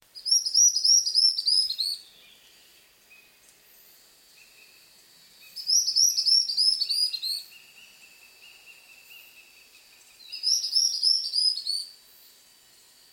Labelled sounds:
Squamate Antbird (Myrmoderus squamosus)
- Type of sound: song
- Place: Doutor Pedrinho, Santa Catarina, Brazil
- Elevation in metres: 500
- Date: 2016-02-05 09:03